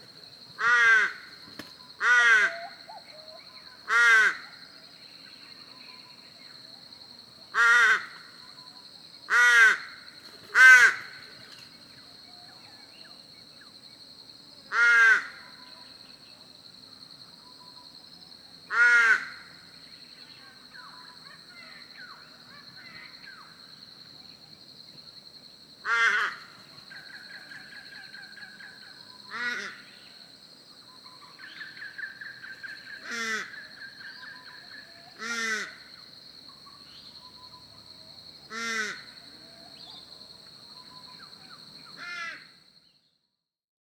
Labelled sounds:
Torresian Crow (Corvus orru)
- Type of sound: call